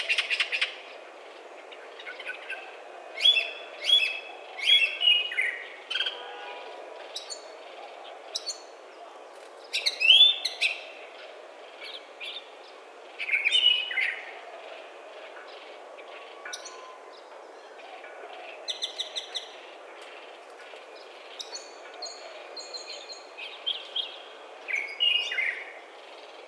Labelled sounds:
Chinese Blackbird (Turdus mandarinus)